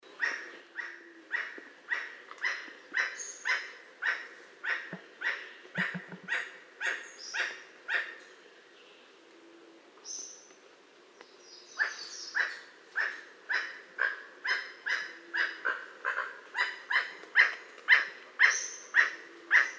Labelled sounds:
Emerald Toucanet (Aulacorhynchus prasinus)
- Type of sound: call
- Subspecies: prasinus
- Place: Campamento El Triunfo, Chiapas, Mexico
- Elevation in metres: 1900
- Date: 2015-03-23 11:05
- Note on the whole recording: more than one bird in the canopy of primary forest; 2nd recording of these individuals; subspecies virescens in some treatments like HBW?